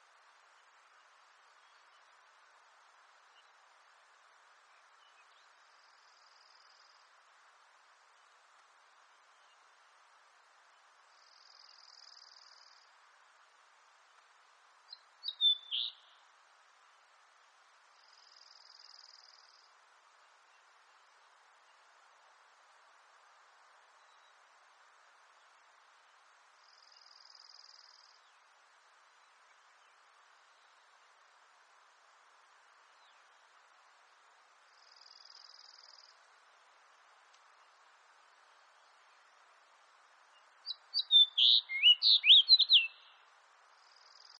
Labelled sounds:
Red Fox Sparrow (Passerella iliaca)
- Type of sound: song